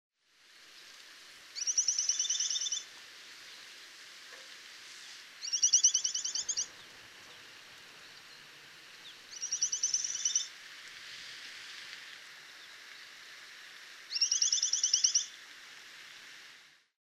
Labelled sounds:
Tinkling Cisticola (Cisticola rufilatus)
- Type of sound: song
- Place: Minyanya plain, North-western province, Zambia
- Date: 2019-09-25 08:00